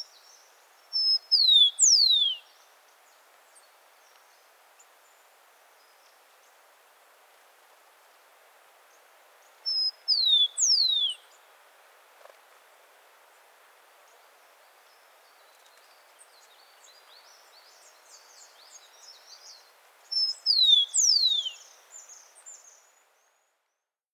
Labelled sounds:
Rufous-collared Sparrow (Zonotrichia capensis)
- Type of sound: song